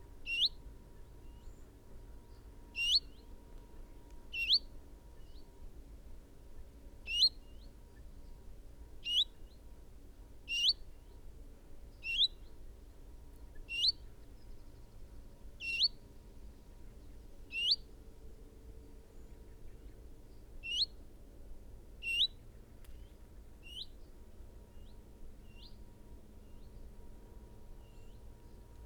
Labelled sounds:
Willow Warbler (Phylloscopus trochilus)
- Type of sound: call
- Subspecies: trochilus
- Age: adult
- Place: Ryedale District, (near Weaverthorpe), North Yorkshire, England, United Kingdom
- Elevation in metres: 90
- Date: 2020-08-03 07:42
- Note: Willow warbler call ... dpa 4060s in parabolic to Zoom H5 ... not edited ... background noise